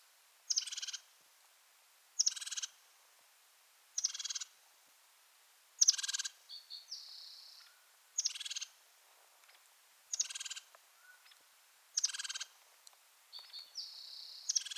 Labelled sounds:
Juniper Titmouse (Baeolophus ridgwayi)